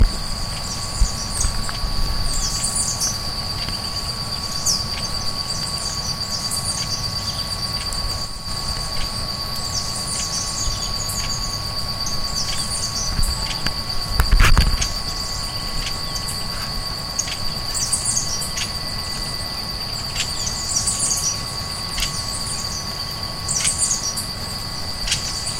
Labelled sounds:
Ringed Kingfisher (Megaceryle torquata)
- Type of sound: flight call
- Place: Mindo, Pichincha, Ecuador
- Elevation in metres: 1200
- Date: 2012-04-01